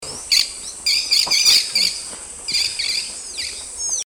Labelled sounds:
Black-capped Parakeet (Pyrrhura rupicola)
- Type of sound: flight call
- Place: Ramal do Noca, Rio Branco, Acre, Brazil
- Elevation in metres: 200
- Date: 2018-07-31 07:00